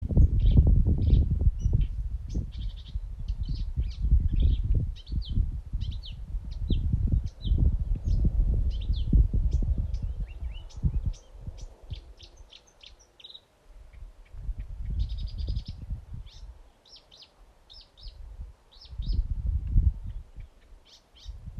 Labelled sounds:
Marsh Warbler (Acrocephalus palustris)
- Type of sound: song
- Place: Strängnäs Municipality, Södermanlands län, Sweden
- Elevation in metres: 10
- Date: 2019-07-16 6:51